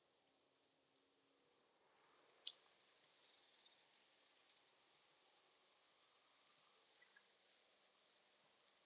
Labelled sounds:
Cetti's Warbler (Cettia cetti)
- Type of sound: call
- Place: Lingé, Indre, Centre-Val de Loire, France
- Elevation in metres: 90
- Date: 2021-01-16 10:00